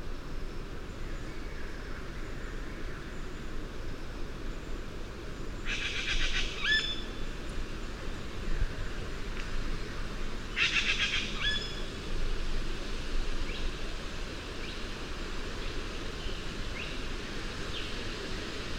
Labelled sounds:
White-winged Magpie (Urocissa whiteheadi)
- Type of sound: call